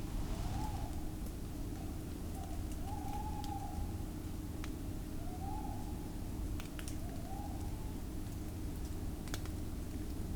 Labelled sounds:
Tawny Owl (Strix aluco)
- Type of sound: call